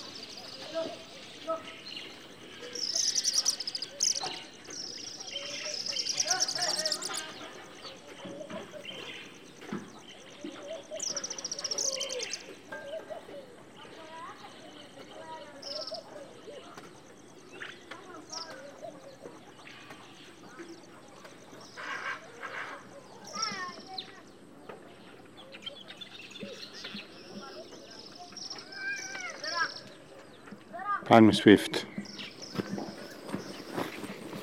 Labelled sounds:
African Palm Swift (Cypsiurus parvus)
- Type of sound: flight call